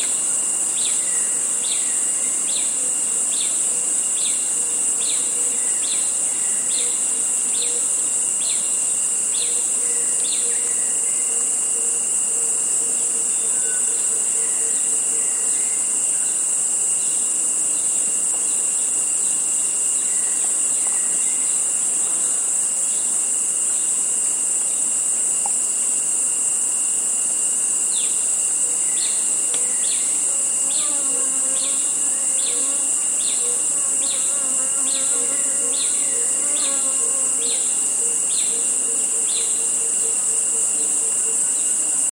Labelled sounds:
Least Honeyguide (Indicator exilis)
- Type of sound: song